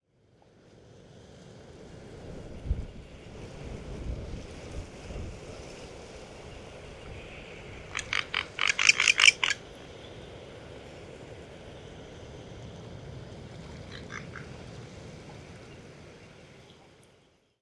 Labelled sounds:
Red-footed Booby (Sula sula)
- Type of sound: alarm call, call
- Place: Anaa, Îles Tuamotu, Îles Tuamotu-Gambier, France
- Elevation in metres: 0
- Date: 2021-01-20 16:20